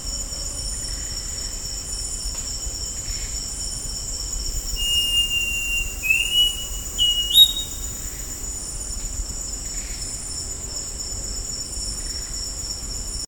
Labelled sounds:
Brown-winged Schiffornis (Schiffornis turdina)
- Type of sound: song